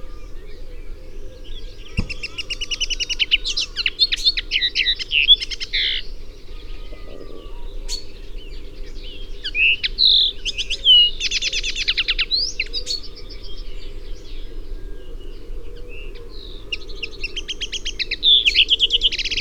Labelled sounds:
Common Linnet (Linaria cannabina)
- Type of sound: song